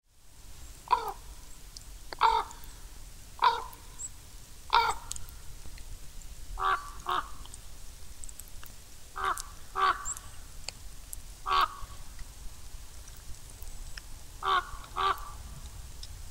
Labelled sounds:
Northern Raven (Corvus corax)
- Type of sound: call
- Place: Lümanda vald, Saaremaa, Estonia
- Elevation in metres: 0
- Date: 2017-09-19 10:08
- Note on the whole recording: One or two calling for a long time, even in heavy rain. Several call types. Recorded from webcam Beaver (Kobras), Lümanda vald, Saaremaa, Estonia